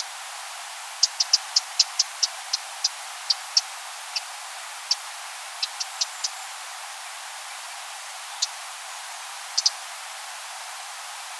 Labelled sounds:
Eurasian Wren (Troglodytes troglodytes)